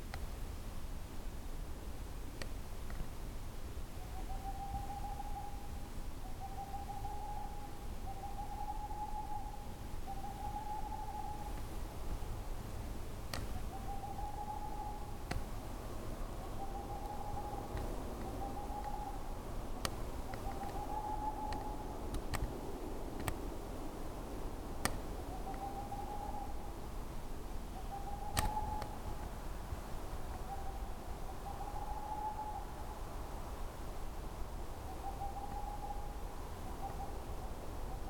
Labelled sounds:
Boreal Owl (Aegolius funereus)
- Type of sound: song